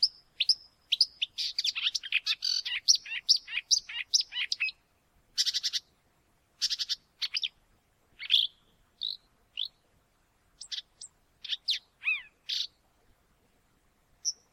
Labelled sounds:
Marsh Warbler (Acrocephalus palustris)
- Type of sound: song